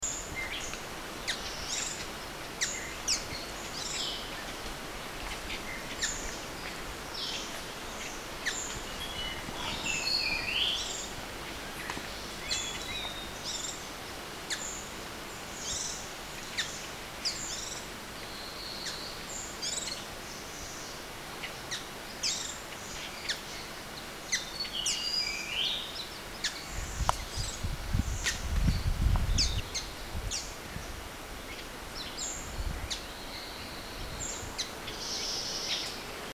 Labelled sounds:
Blue Nuthatch (Sitta azurea)
- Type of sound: call
- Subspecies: expectata
- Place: Bukit Fraser, border of Pahang and Selangor, Malaysia
- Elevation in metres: 1275
- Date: 2009-11-26 11:35
- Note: The single short nasal calls throughout the cut as well as a few short trills. Small group of about 4 birds foraging on main trunk and branches of 20m tall tree